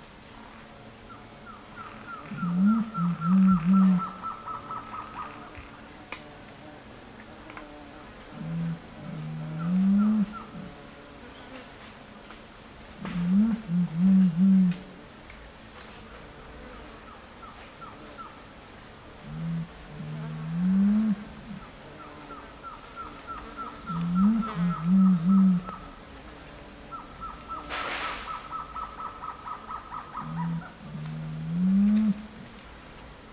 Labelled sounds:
Crestless Curassow (Mitu tomentosum)
- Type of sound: song